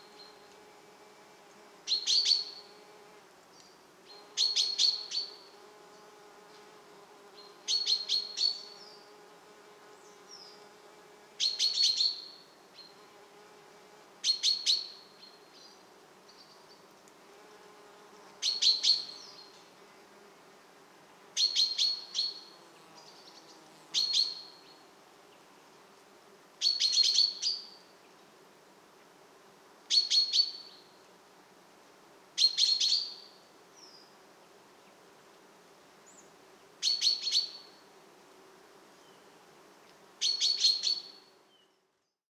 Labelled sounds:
Common Chaffinch (Fringilla coelebs)
- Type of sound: call